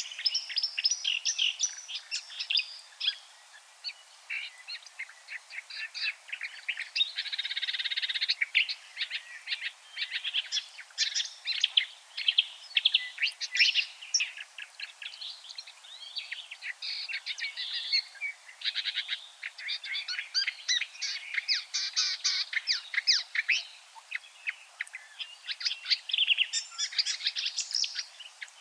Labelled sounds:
Marsh Warbler (Acrocephalus palustris)
- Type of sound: song